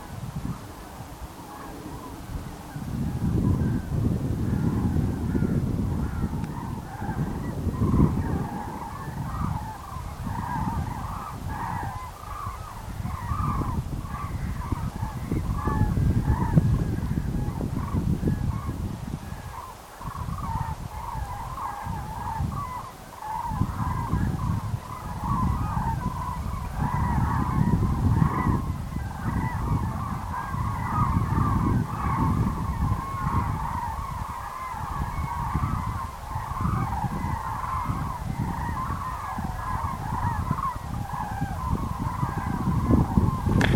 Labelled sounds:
Common Crane (Grus grus)
- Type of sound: flight call